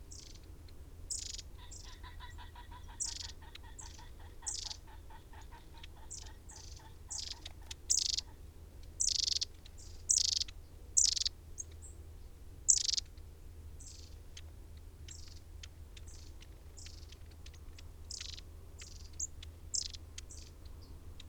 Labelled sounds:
Long-tailed Tit (Aegithalos caudatus)
- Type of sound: call